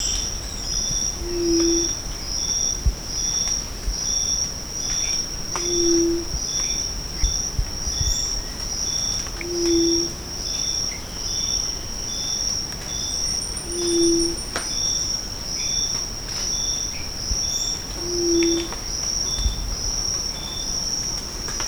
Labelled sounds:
White-throated Quail-Dove (Zentrygon frenata)
- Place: PNN Tatamá - Cerro Montezuma, Colombia
- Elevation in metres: 1300
- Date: 2023-06-16 10:00